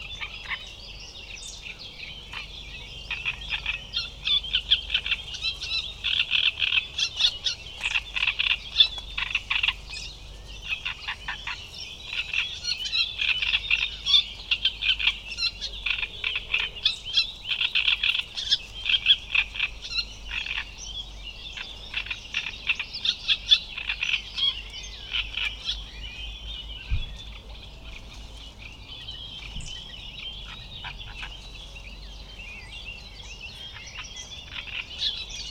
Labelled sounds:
Great Reed Warbler (Acrocephalus arundinaceus)
- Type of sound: song